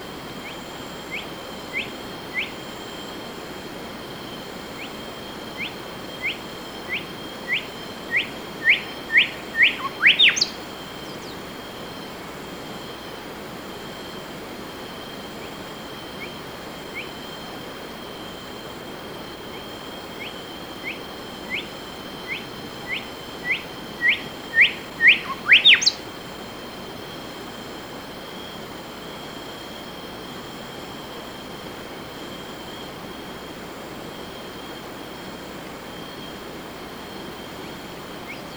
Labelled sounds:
Golden-backed Whistler (Pachycephala aurea)